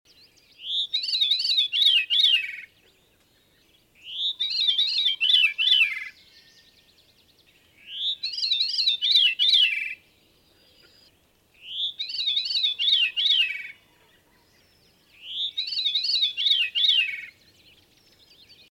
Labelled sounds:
Veery (Catharus fuscescens)
- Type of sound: song
- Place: Canada